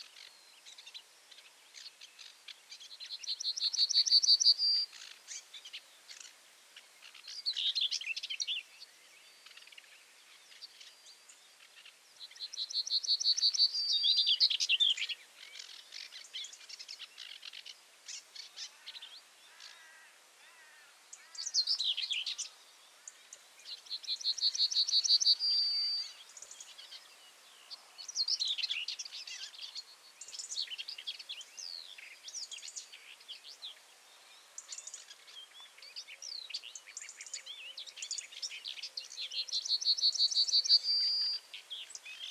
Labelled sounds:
Yellowhammer (Emberiza citrinella)
- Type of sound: song